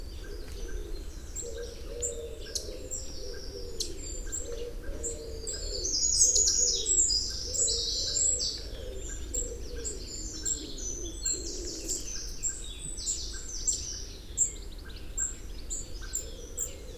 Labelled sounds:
Spotted Flycatcher (Muscicapa striata)
- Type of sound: call
- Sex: male
- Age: juvenile
- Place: Ryedale District (near East Lutton), North Yorkshire, England, United Kingdom
- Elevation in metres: 90
- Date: 2011-07-30 07:25
- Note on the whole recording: Spotted flycatcher calls ... not filtered ... parabolic ... nestling calls plus occasional visit by adult